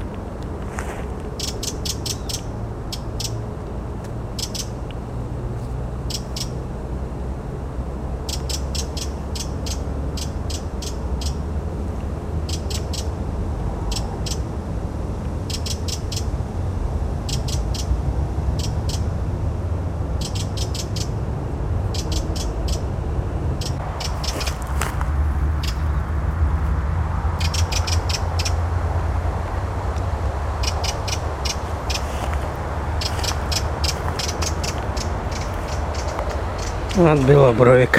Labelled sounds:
Redwing (Turdus iliacus)
- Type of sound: alarm call